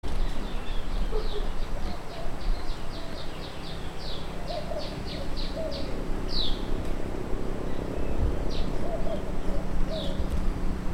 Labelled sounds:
Grey-breasted Martin (Progne chalybea)
- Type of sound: call
- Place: Sámara, Provincia de Guanacaste, Costa Rica
- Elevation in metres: 10
- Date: 2017-01-17 06:00